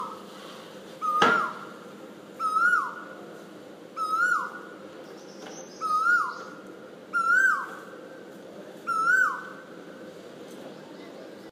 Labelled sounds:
Asian Koel (Eudynamys scolopaceus)
- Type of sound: song
- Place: Hyderabad, Ranga Reddy, Telangana, India
- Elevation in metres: 600
- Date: 2017-04-29 12:00
- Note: been hearing this bird all over India. this recording is from an urban area with lots of green space